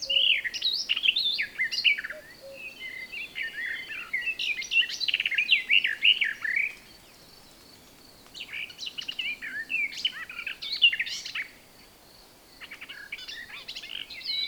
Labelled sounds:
Garden Warbler (Sylvia borin)
- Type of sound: song